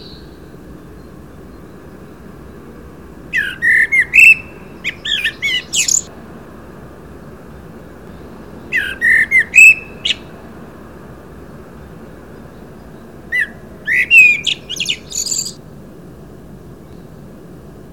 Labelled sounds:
Common Blackbird (Turdus merula)
- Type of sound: song